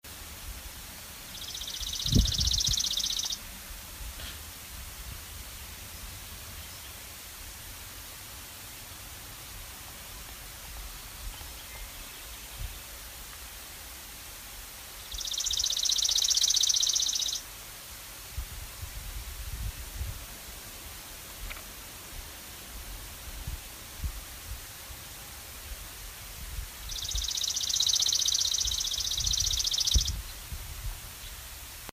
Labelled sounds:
Chipping Sparrow (Spizella passerina)
- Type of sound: song
- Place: Arizona (near Wikieup), Mohave County, Arizona, United States
- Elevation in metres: 1100
- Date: 2017-03-30 09:00
- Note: Typical song, from within a Juniper in a Juniper/Joshua tree forest, about 10ft from me. Amplified and high pass filter with Audacity